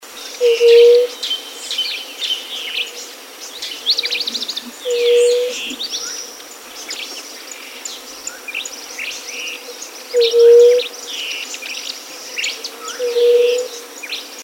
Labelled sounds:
White-tipped Dove (Leptotila verreauxi)
- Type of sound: song
- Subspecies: decolor
- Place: Parque Nacional Machalilla, Manabí, Ecuador
- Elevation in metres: 100
- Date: 2001-07-27 07:00